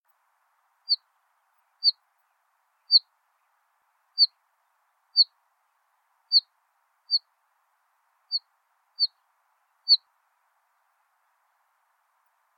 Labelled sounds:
Northern Wheatear (Oenanthe oenanthe)
- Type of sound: call
- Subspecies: oenanthe
- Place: Innertkirchen, Oberhasli, Bern, Switzerland
- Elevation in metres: 2000
- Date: 2017-05-27 10:00